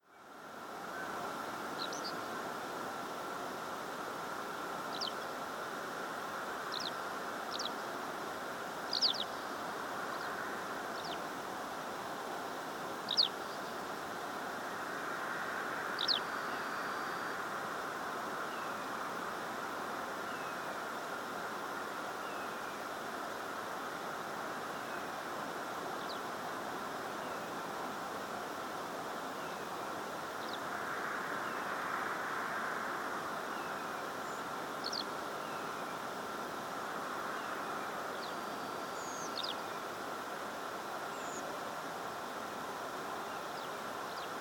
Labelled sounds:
Eurasian Skylark (Alauda arvensis)
- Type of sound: nocturnal flight call
- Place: Tarnos, Landes, Nouvelle-Aquitaine, France
- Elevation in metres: 40
- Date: 2022-03-01 03:21